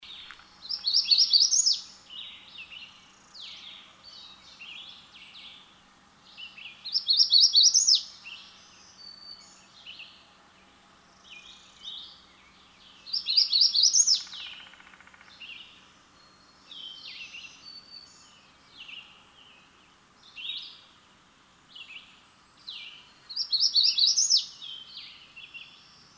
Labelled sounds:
Magnolia Warbler (Setophaga magnolia)
- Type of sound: song
- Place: Searsport, ME, United States
- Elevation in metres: 10
- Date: 2014-07-07 07:23